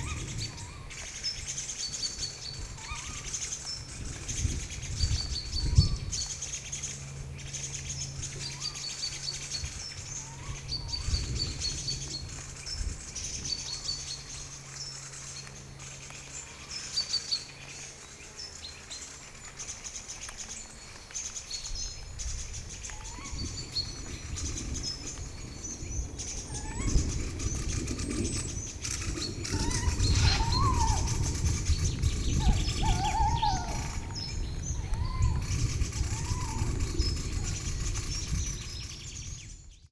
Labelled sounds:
Tawny Owl (Strix aluco)
- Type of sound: song